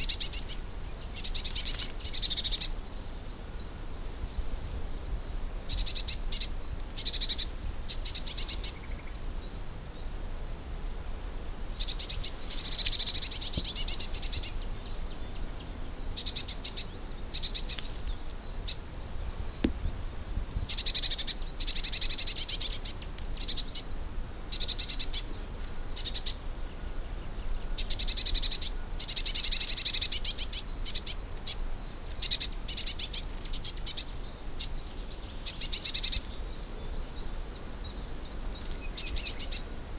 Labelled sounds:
Eurasian Blue Tit (Cyanistes caeruleus)
- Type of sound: begging call